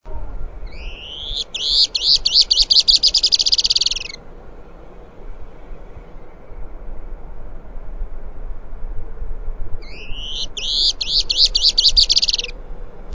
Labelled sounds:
Junin Canastero (Asthenes virgata)
- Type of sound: song
- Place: Casapalca, Peru
- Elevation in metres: 4300
- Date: 2010-02-22